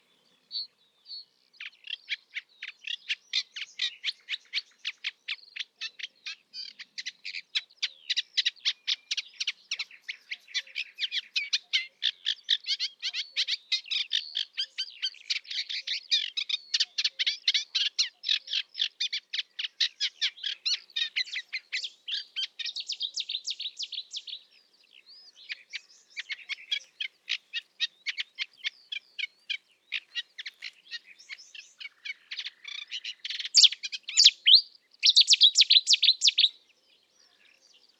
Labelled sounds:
Eurasian Reed Warbler (Acrocephalus scirpaceus)
- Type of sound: song
- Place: Saulgé, Vienne, Aquitaine-Limousin-Poitou-Charentes, France
- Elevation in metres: 130
- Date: 2022-04-24 12:00